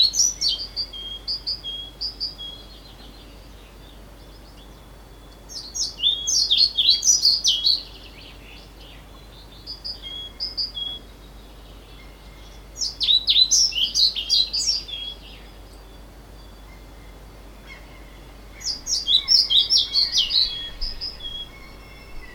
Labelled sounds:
European Pied Flycatcher (Ficedula hypoleuca)
- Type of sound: song